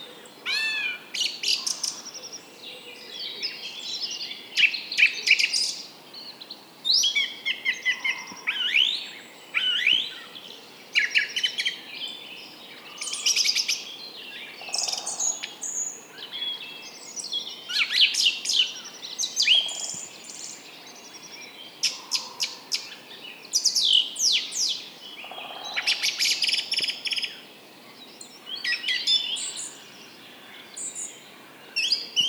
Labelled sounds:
Song Thrush (Turdus philomelos)
- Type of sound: song